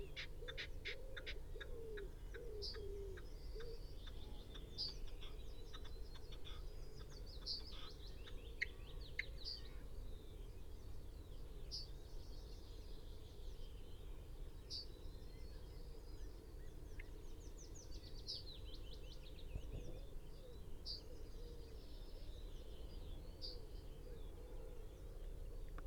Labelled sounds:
Red-legged Partridge (Alectoris rufa)
- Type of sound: call